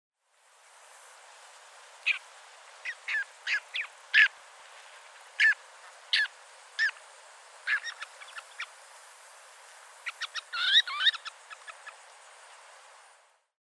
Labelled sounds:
Stilt Sandpiper (Calidris himantopus)
- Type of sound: call
- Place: Biolab Road, Canaveral National Seashore, Brevard County, Florida, United States
- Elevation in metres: 0
- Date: 2013-07-25 12:09
- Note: bird on shore